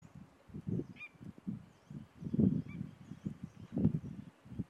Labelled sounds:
Nordmann's Greenshank (Tringa guttifer)
- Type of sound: flight call
- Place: Tambon Pak Nam Krasae, Amphoe Klaeng, Chang Wat Rayong, Thailand
- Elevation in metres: 0
- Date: 2015-02-10 08:30
- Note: Birds are approx. 10m away, then flying off the bamboo poles, where they roosting on, with the calling